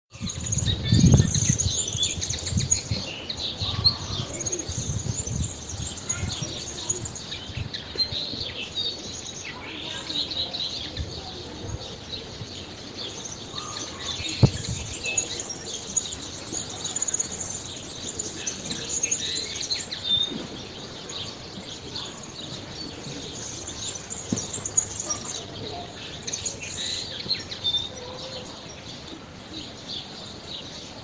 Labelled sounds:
Common Linnet (Linaria cannabina)
- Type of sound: song
- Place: Tierra de Medina (near El Campillo), Valladolid, Castilla y León, Spain
- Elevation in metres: 750
- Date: 2020-07-10 8:14
- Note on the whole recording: Grabado en Pinar de Pinus Pinea